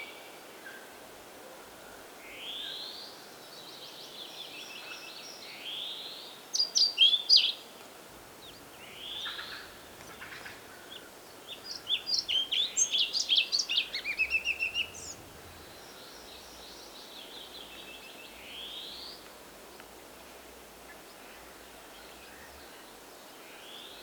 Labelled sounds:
European Pied Flycatcher (Ficedula hypoleuca)
- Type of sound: song